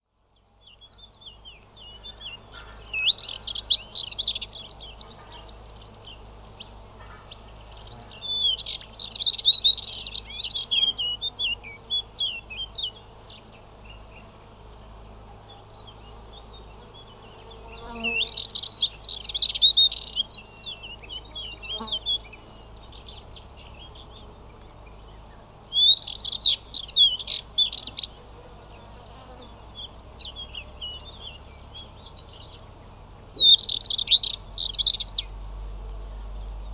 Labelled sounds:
Spectacled Warbler (Curruca conspicillata)
- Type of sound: song
- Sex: male
- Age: adult
- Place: Craco, Province of Matera, Basilicata, Italy
- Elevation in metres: 100
- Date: 2022-05-15 11:11